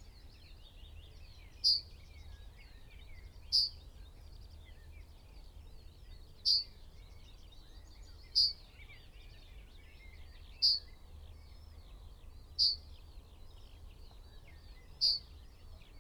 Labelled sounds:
Yellowhammer (Emberiza citrinella)
- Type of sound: call